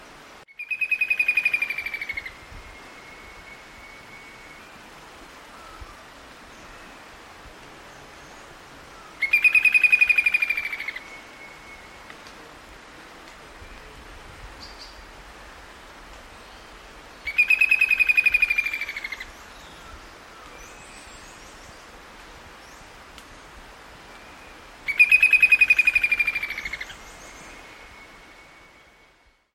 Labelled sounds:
Dusky Antbird (Cercomacroides tyrannina)
- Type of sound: song
- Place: La Escalera, Bolívar, Venezuela
- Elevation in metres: 1400
- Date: 2015-02-06 00:00